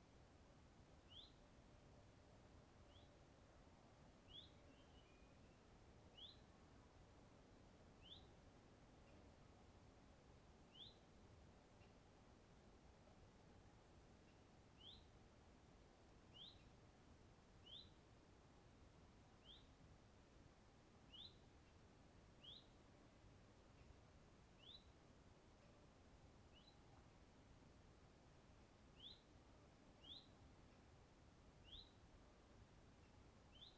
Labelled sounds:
Common Chiffchaff (Phylloscopus collybita)